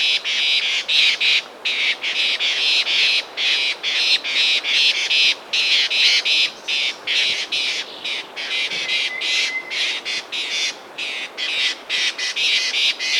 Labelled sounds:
Steere's Liocichla (Liocichla steerii)
- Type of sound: call